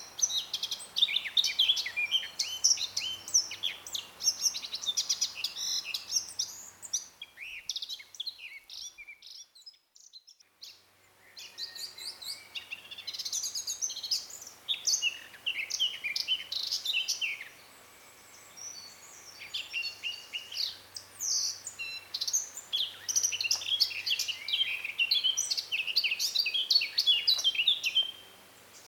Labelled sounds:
Eurasian Blackcap (Sylvia atricapilla)